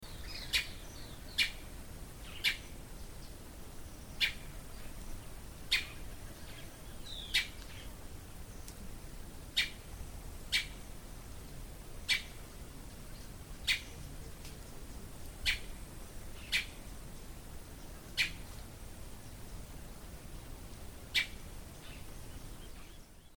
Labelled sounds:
Northern Puffback (Dryoscopus gambensis)
- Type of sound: call
- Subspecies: gambensis
- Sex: male
- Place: Gonse Forest, Burkina Faso
- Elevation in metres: 280
- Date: 2010-05-22 16:00